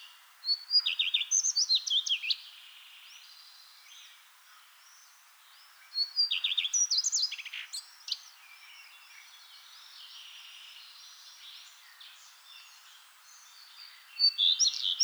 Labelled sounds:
Common Redstart (Phoenicurus phoenicurus)
- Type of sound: song